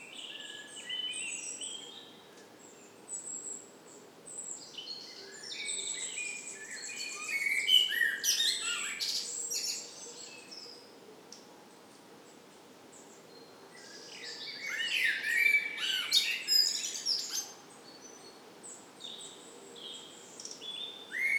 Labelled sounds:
Common Blackbird (Turdus merula)
- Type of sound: song